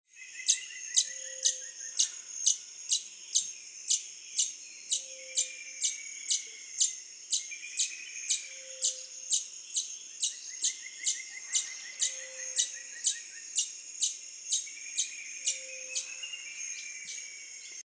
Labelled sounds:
Long-tailed Hermit (Phaethornis superciliosus)
- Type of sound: song
- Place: Mozeskreek area, W Suriname, Suriname
- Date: 2013-03-14